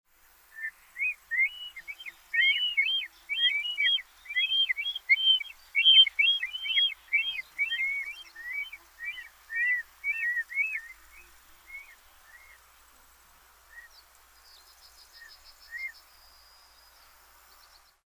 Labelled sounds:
Black Stork (Ciconia nigra)
- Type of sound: flight call, song
- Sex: female, male
- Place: Warszawa (near Warsaw), Warszawa, Masovian Voivodeship, Poland
- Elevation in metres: 80
- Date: 2015-06-30 11:00
- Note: Dueting pair in the flight above feeding ground shown by male